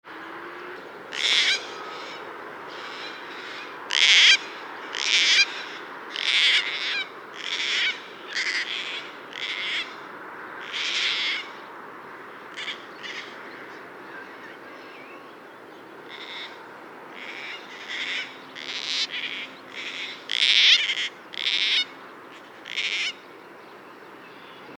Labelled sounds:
Gang-gang Cockatoo (Callocephalon fimbriatum)
- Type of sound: call
- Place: Aireys Inlet lighthouse, Anglesea, Victoria, Australia
- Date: 2011-12-31 07:29